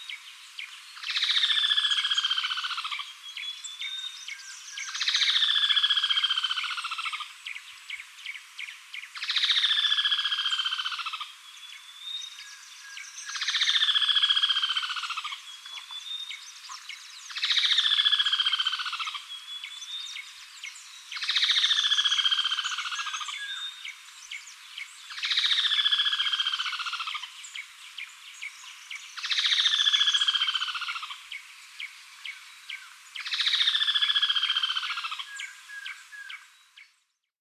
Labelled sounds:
Striped Treehunter (Thripadectes holostictus)
- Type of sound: song